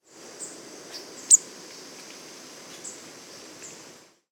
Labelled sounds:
Halmahera Flowerpecker (Dicaeum schistaceiceps)
- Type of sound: call
- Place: Weda, Central Halmahera, North Maluku, Indonesia
- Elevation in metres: 80
- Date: 2019-09-01 07:30